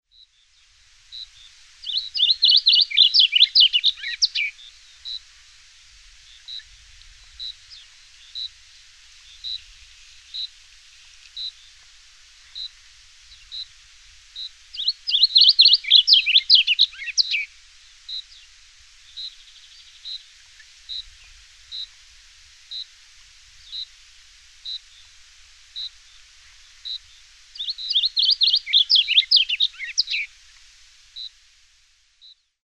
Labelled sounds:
Southern Yellowthroat (Geothlypis velata)
- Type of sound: song
- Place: San Javier, Santa Fe, Argentina
- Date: 2006-12-16